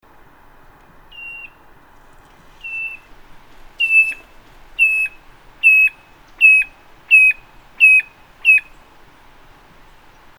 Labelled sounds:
Muisca Antpitta (Grallaria rufula)
- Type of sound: song
- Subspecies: undescribed
- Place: Parque Nacional Natural Chingaza, Cundinamarca, Colombia
- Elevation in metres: 2800
- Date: 2011-06-06 08:30
- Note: natural vocalization; first two notes off focus